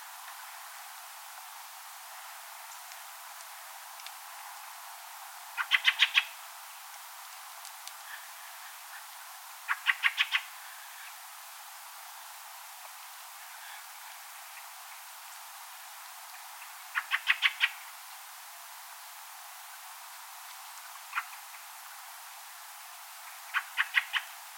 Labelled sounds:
Fieldfare (Turdus pilaris)
- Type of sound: call